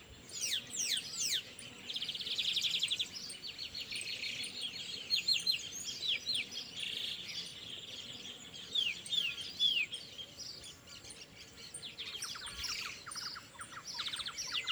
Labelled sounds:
Unicolored Blackbird (Agelasticus cyanopus)